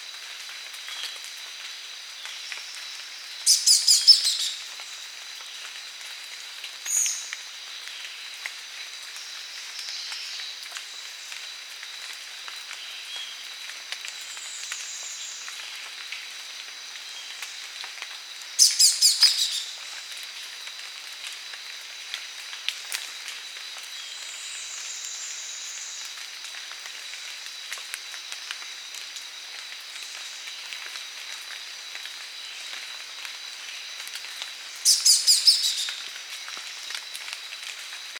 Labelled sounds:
Wedge-billed Woodcreeper (Glyphorynchus spirurus)
- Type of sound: call